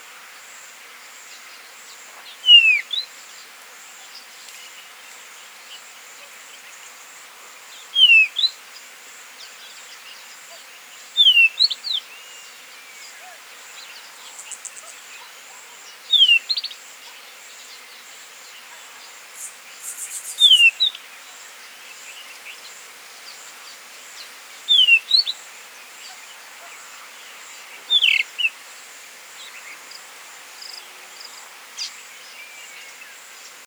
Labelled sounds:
Black Scrub Robin (Cercotrichas podobe)
- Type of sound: song
- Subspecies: melanoptera
- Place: Sabya, Sabya, Jazan Province, Saudi Arabia
- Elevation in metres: 40
- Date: 2021-12-06 15:06